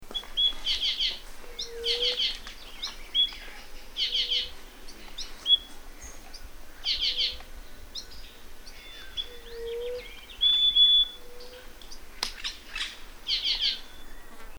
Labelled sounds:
Finsch's Euphonia (Euphonia finschi)
- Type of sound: song
- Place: Boa Vista - Roraima state, Brazil
- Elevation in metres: 80
- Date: 2017-01-25 17:00